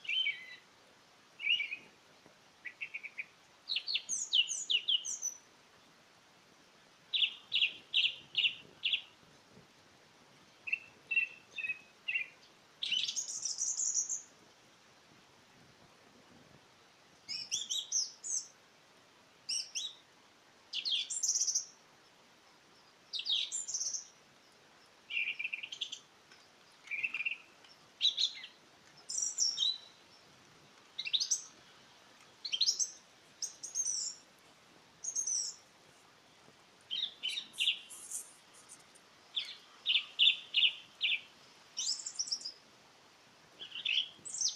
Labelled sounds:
Song Thrush (Turdus philomelos)
- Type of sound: song